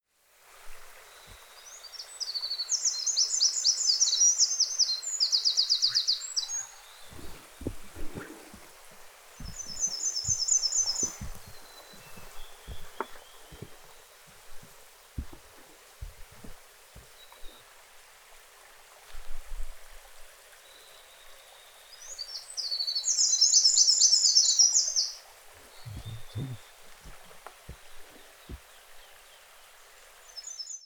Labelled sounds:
Eurasian Wren (Troglodytes troglodytes)
- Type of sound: song
- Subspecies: dauricus
- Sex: male
- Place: Gongju-si, Chungcheongnam-do, South Korea
- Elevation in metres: 300
- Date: 2017-05-04 10:00
- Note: Open rocky mountain woodland, singing from streamside shrubs